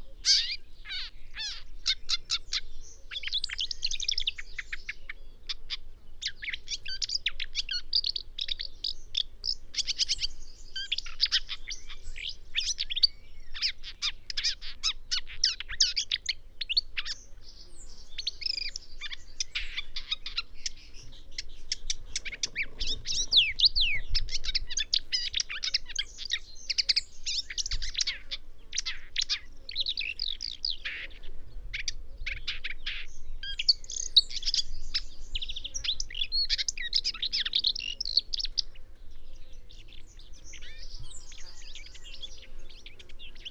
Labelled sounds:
Marsh Warbler (Acrocephalus palustris)
- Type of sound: song